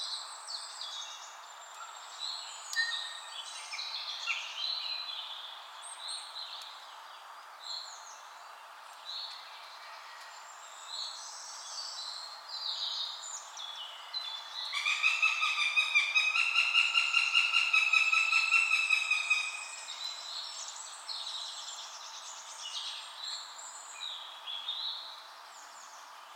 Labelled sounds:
Northern Goshawk (Accipiter gentilis)
- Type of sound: call